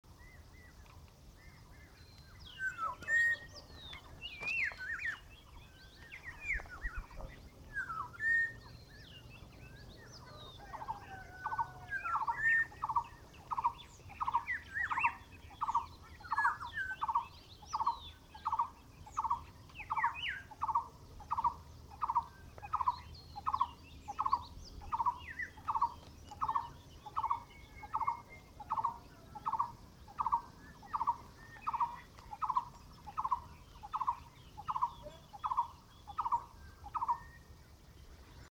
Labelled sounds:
Maroon Oriole (Oriolus traillii)
- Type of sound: song
- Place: Shanti Stupa, Pokhara, Nepal
- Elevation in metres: 1200
- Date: 2017-04-09 06:18